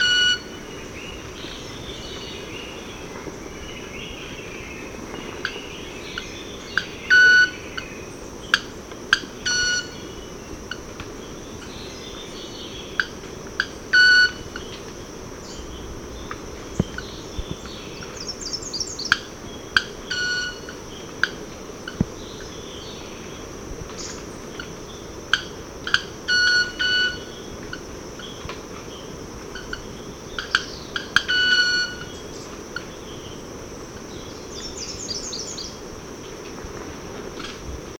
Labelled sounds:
Club-winged Manakin (Machaeropterus deliciosus)
- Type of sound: lek song